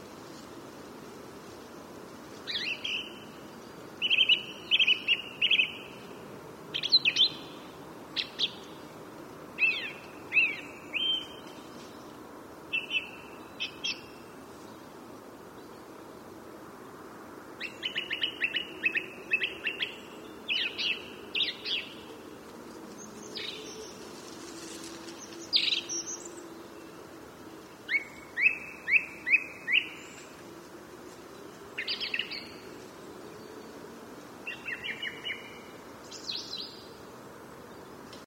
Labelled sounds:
Song Thrush (Turdus philomelos)
- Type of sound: song